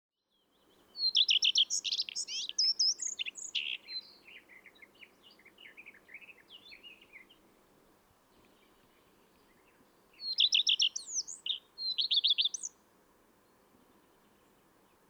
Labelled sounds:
Common Whitethroat (Curruca communis)
- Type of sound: song
- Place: Høsbjør, Ringsaker, County of Hedmark, Norway
- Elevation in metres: 150
- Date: 2018-05-26 06:00